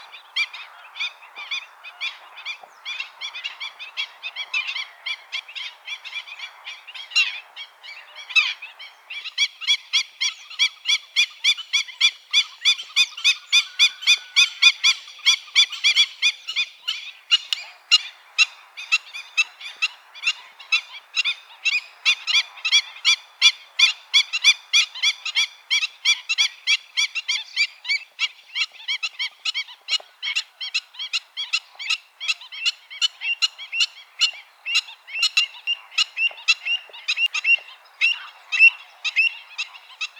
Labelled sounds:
Black-winged Stilt (Himantopus himantopus)